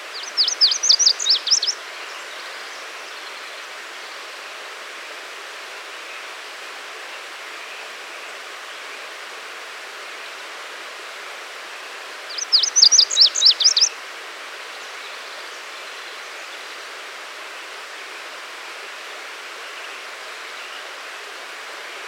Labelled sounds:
Lazuli Bunting (Passerina amoena)
- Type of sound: song